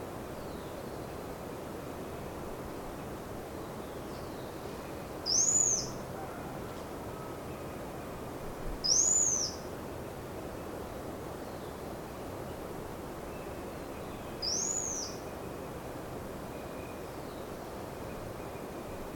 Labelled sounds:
Slaty-backed Chat-Tyrant (Ochthoeca cinnamomeiventris)